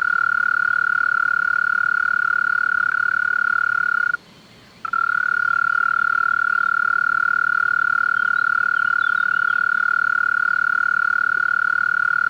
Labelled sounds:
European mole cricket (Gryllotalpa gryllotalpa)
- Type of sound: song